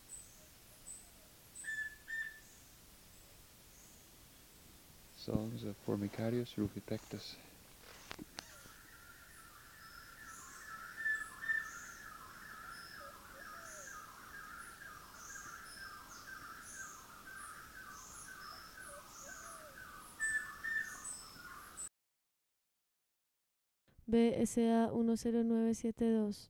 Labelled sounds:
Rufous-breasted Antthrush (Formicarius rufipectus)
- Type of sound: song